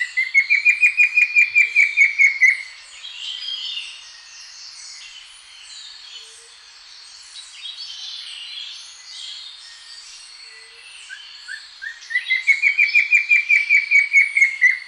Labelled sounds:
Cocoa Woodcreeper (Xiphorhynchus susurrans)
- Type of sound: song